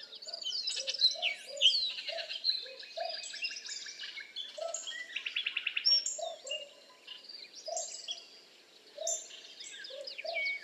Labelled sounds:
Russet-crowned Motmot (Momotus mexicanus)
- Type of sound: call